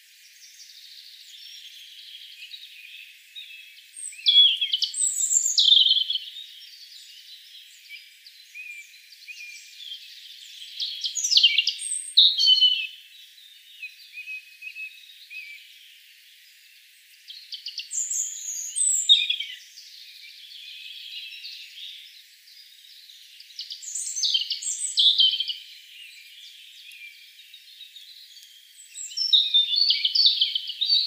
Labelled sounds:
European Robin (Erithacus rubecula)
- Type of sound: song